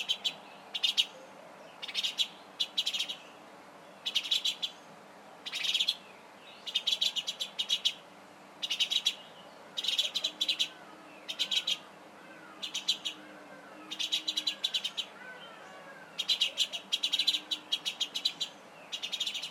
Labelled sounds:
House Sparrow (Passer domesticus)
- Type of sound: alarm call